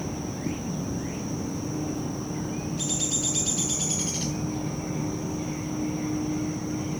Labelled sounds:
Downy Woodpecker (Dryobates pubescens)
- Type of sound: call
- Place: CDT United States La Porte, Texas, United States
- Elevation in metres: 4
- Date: 2010-05-31 12:53